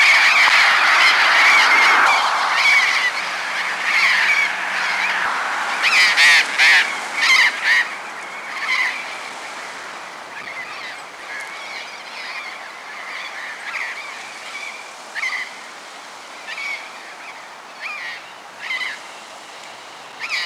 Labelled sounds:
Burrowing Parrot (Cyanoliseus patagonus)